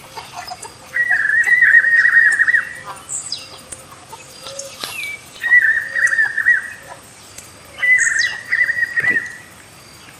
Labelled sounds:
Caatinga Puffbird (Nystalus maculatus)
- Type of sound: song
- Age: adult
- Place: Goiânia Goiás, Haras Porto Novo., Brazil
- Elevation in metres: 850
- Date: 2020-03-10 8:21